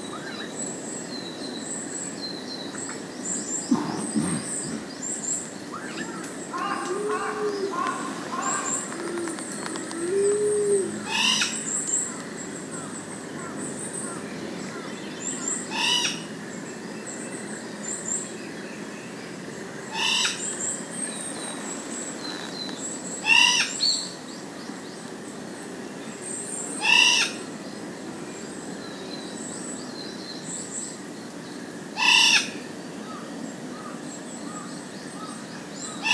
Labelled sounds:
Lidth's Jay (Garrulus lidthi)
- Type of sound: call
- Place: Amami National forest, north part of Amami, Japan
- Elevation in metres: 260
- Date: 2018-03-03 10:30
- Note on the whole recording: Two different birds calling to each other and eventually coming much closer